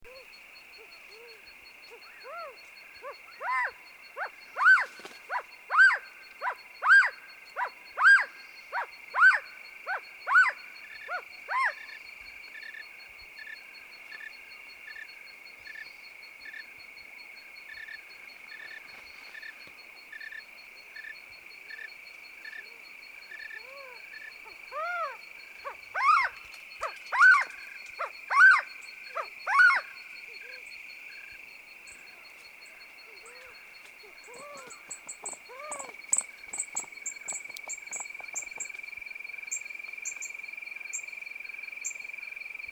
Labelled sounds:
Elegant Quail (Callipepla douglasii)
- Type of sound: song
- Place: Reserva Monte Mojino, Sonora, Mexico
- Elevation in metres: 320
- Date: 2013-12-18 18:00
- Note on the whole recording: Calling from dense thorny vegetion close to the river